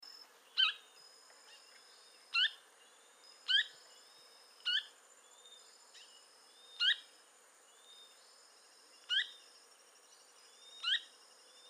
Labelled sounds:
Rusty-backed Spinetail (Cranioleuca vulpina)
- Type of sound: duet, song
- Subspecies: foxi
- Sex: female, male
- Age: adult
- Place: RN Chuchini, Beni Department, Bolivia
- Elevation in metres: 150
- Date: 2021-11-08 08:04
- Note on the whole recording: one and then two birds or a duet; delayed response to playback, about 5 minutes after playback; seen only naked eye; disturbed, rather open gallery forest, but the birds in dense growth; interval shortened at 1:17 from 0808 hours, one bird farther, one closer, still seeming to be stirred up by playback, but calming down; subspecies described Rio Mamore junction with Rio Chapare, not all that far away